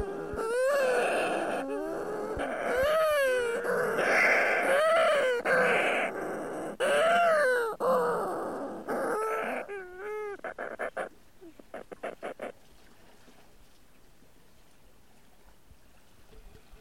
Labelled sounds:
Yelkouan Shearwater (Puffinus yelkouan)
- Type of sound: song